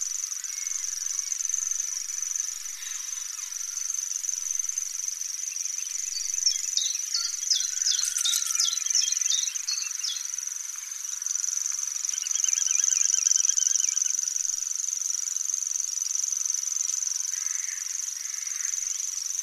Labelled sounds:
Common Grasshopper Warbler (Locustella naevia)
- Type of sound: song